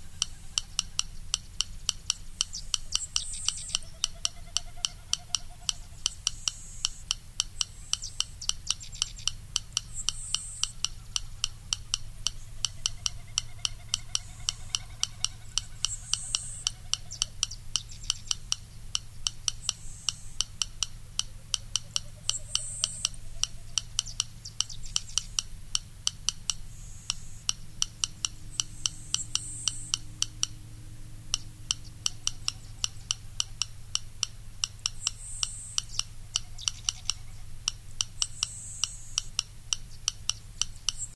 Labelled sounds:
Yellow Rail (Coturnicops noveboracensis)
- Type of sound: song